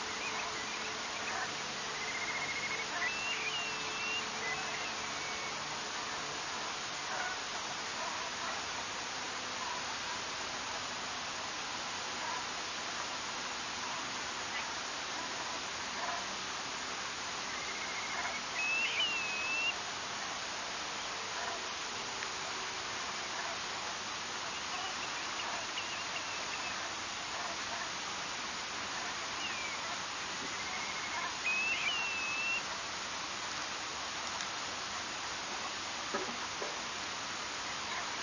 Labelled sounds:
Eurasian Whimbrel (Numenius phaeopus)
- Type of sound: call
- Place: La Teste-de-Buch, France
- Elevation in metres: 0
- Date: 2015-11-30 18:00
- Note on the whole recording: Heard at night. Call just before the Grey plover, probably a Eurasian Curlew